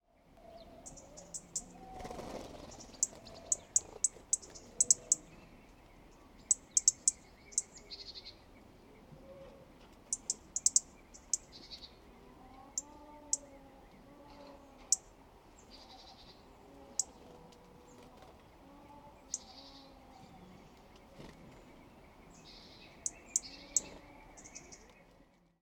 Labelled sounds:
European Robin (Erithacus rubecula)
- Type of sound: call
- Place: Ottenby, Öland, Sweden
- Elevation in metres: 0
- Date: 2023-03-19 09:00